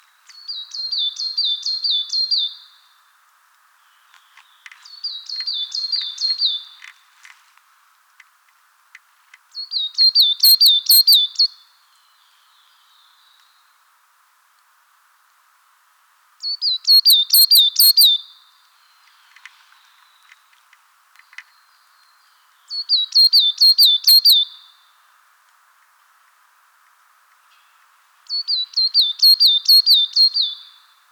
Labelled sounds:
Coal Tit (Periparus ater)
- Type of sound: song
- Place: Baikal Ringing Station, Tankhoy, Irkutsk, Russian Federation
- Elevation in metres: 440
- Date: 2018-05-15 18:02
- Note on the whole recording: Volume decrease and high pass filter used